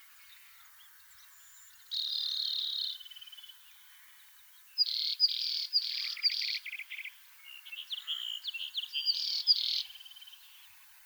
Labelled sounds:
Rock Wren (Salpinctes obsoletus)
- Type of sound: song